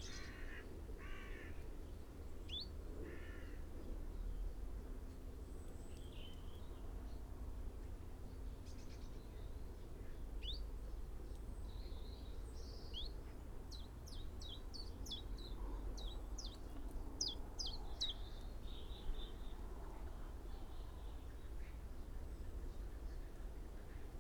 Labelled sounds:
Common Chiffchaff (Phylloscopus collybita)